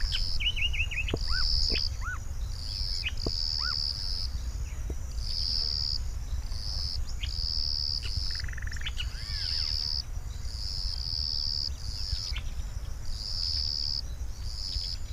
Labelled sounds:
Northern Fiscal (Lanius humeralis)
- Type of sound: song